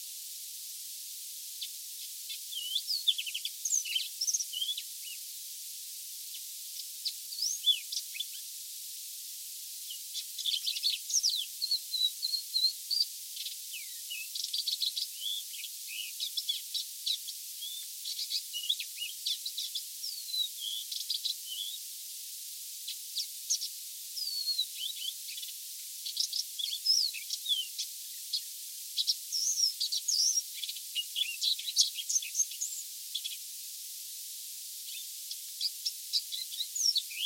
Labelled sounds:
Sabota Lark (Calendulauda sabota)
- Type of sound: song